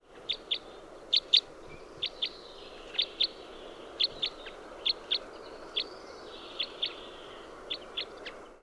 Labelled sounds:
Red Crossbill (Loxia curvirostra)
- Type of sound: flight call
- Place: Kåddis, Umeå, Västerbottens län, Sweden
- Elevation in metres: 60
- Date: 2018-04-28 10:00